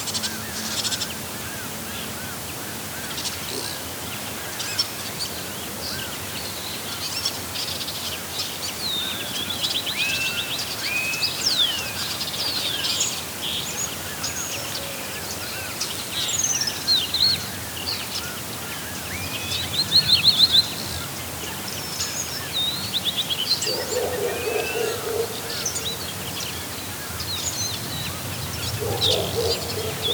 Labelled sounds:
Spotless Starling (Sturnus unicolor)